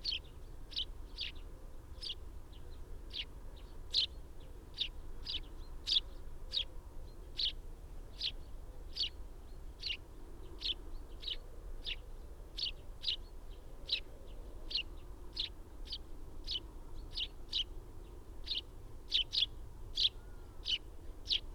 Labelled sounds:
Eurasian Tree Sparrow (Passer montanus)
- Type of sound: call